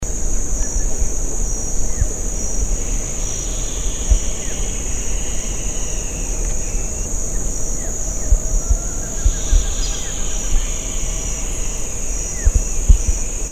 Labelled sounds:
White-throated Crake (Laterallus albigularis)
- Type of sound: drumming, song
- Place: Bahía Solano, Choco, Colombia
- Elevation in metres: 20
- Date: 2012-11-22 08:30